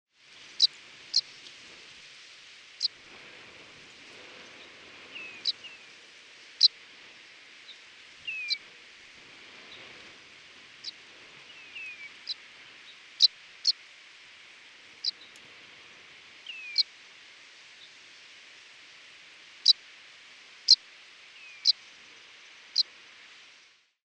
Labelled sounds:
Plain-backed Pipit (Anthus leucophrys)
- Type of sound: call
- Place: Nyachisala Forest, Kakoma, Mwinilunga, Northwestern Province, Zambia
- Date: 2019-09-18 10:30